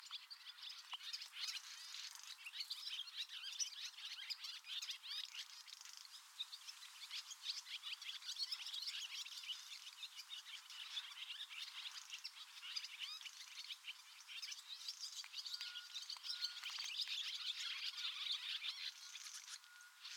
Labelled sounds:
Barn Swallow (Hirundo rustica)
- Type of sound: song
- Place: Sandy Hook, Monmouth Co., NJ, United States
- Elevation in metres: 0
- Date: 2022-08-05 08:00
- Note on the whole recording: Many Barn Swallows in a Tree